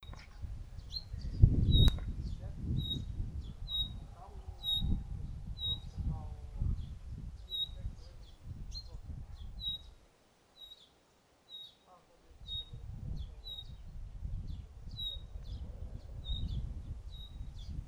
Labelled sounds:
Common Chaffinch (Fringilla coelebs)
- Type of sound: alarm call
- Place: Municipality of Crveni Krst (near Niš), Nišavski okrug, Serbia
- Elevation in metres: 200
- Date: 2017-06-15 15:00